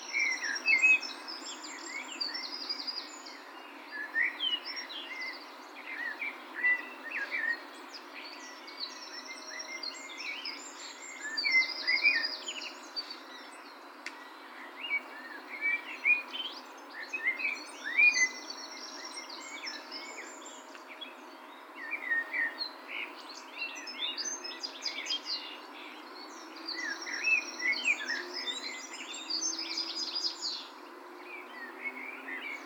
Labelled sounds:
Common Blackbird (Turdus merula)